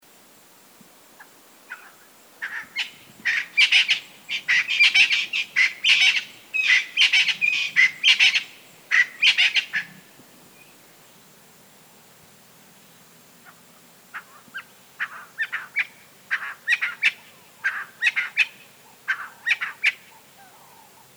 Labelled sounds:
Natal Spurfowl (Pternistis natalensis)
- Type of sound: song
- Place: Mjejane Private Game Reserve, Hectorspruit, Mpumalanga, South Africa
- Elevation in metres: 220
- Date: 2017-07-06 18:30
- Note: Calling at dusk. Such a typical sound of sunrise and sunset in South Africa's eastern woodland areas